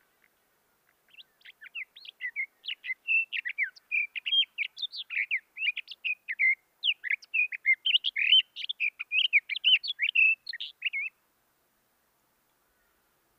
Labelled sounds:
Sage Thrasher (Oreoscoptes montanus)
- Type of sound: song